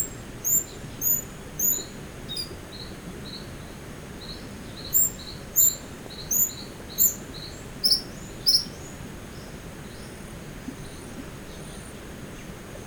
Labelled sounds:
Scaly-breasted Hummingbird (Phaeochroa cuvierii)
- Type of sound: song